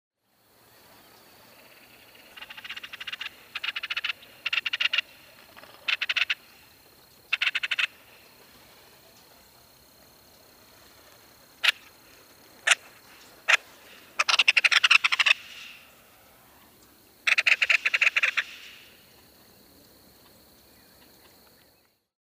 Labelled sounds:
Ringed Kingfisher (Megaceryle torquata)
- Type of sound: flight call
- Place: Salineno, Starr Co., TX, United States
- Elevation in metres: 60
- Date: 2016-12-22 07:49
- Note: pair in flight along river, I don't know if both or only one called